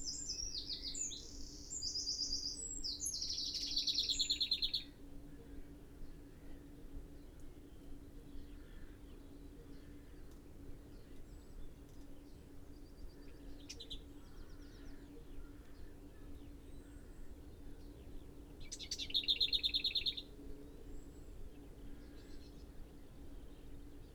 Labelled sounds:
Lesser Whitethroat (Curruca curruca)
- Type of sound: song